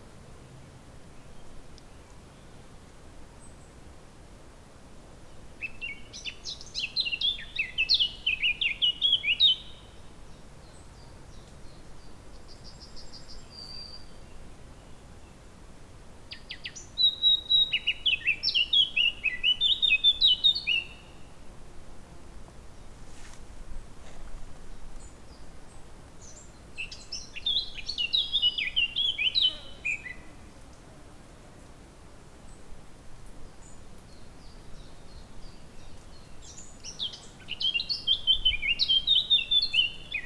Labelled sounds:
Eurasian Blackcap (Sylvia atricapilla)
- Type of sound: song